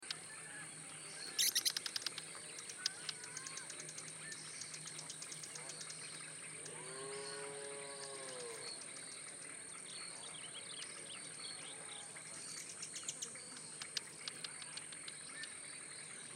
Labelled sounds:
Violet-crowned Hummingbird (Leucolia violiceps)
- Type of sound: call, interaction calls
- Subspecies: ellioti
- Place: Las Cabras, Álamos, Sonora, Mexico
- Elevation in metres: 300
- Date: 2019-07-24 07:12